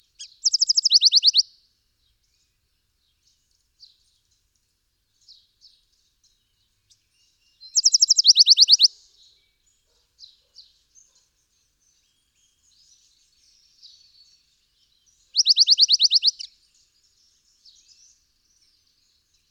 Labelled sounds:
Canyon Towhee (Melozone fusca)
- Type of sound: song
- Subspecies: fusca
- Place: Mx, Distrito Federal, Lomas de Bezares, Calle Colina, Mexico
- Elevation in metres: 2400
- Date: 2019-04-15 07:30
- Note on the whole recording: wildtronics mono amplified Tascam DR 05